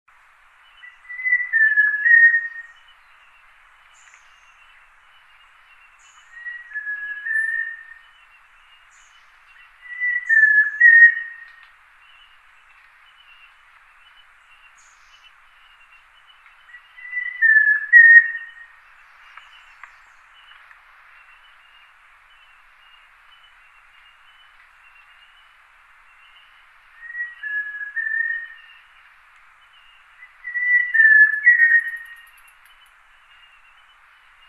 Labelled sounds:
Chestnut-crowned Antpitta (Grallaria ruficapilla)
- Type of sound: song
- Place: Matamula area, Tachira, Venezuela
- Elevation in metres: 1600
- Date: 1996-12-27 08:00
- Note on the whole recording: ID certainty 100%. (Archiv. tape 51 side A track 31 seq. A)